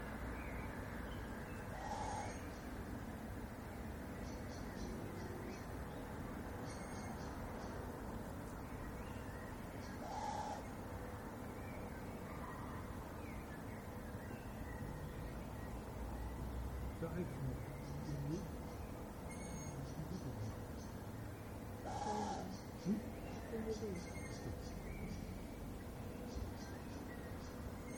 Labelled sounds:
Long-eared Owl (Asio otus)
- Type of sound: begging call, call, hatchling or nestling
- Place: Region Hannover (near Uetze), Niedersachsen, Germany
- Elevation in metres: 60
- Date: 2021-06-27 21:53